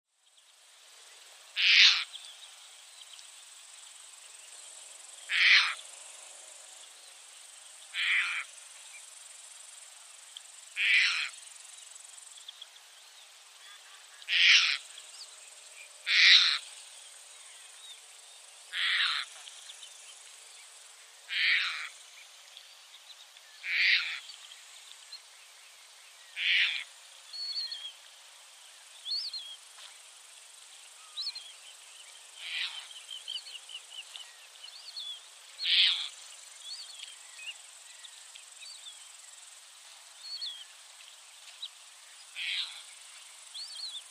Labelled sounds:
Caspian Tern (Hydroprogne caspia)
- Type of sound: call
- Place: Haversi rand, Riguldi, Noarootsi Parish, Lääne County, Estonia
- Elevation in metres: 0
- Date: 2017-08-08 20:57
- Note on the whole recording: Recorded from webcam Haversi rand, Riguldi, Noarootsi vald, Estonia